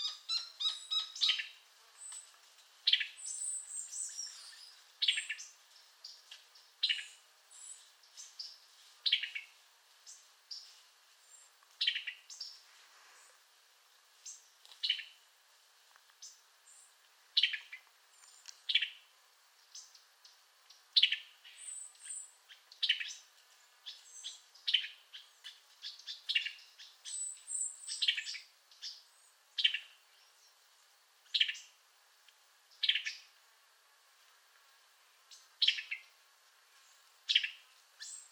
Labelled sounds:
Summer Tanager (Piranga rubra)
- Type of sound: call